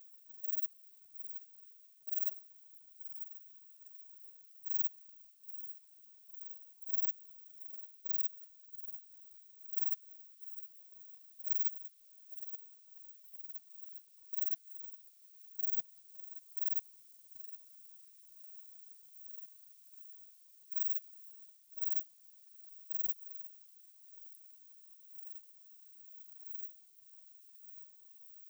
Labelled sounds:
Ponel's Bush-cricket (Rhacocleis poneli)
- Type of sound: calling song
- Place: Pont de Cassagnoles sur le Gard (near Cassagnoles), Gard, Occitanie, France
- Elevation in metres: 100
- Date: 2022-09-21 21:00